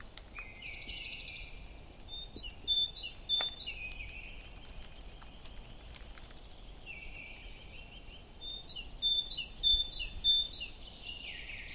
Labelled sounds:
Great Tit (Parus major)
- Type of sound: song
- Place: Vouillé, Vienne, Nouvelle-Aquitaine, France
- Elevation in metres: 140
- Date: 2017-04-03 14:30